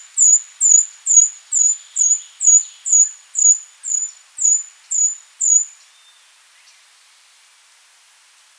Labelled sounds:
Eurasian Treecreeper (Certhia familiaris)
- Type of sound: call
- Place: Levanger, Levanger, Nord-Trøndelag, Norway
- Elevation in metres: 20
- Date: 2015-04-19 19:00